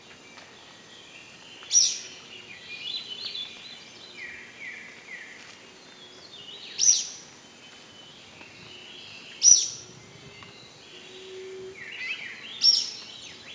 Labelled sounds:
Scaly-throated Foliage-gleaner (Anabacerthia variegaticeps)
- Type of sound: call
- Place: Valle Nacional road, Oaxaca, Mexico
- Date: 2003-04-16 08:45
- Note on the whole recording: ID certainty 100%. (Archiv. tape 168 side A track 27 seq. D)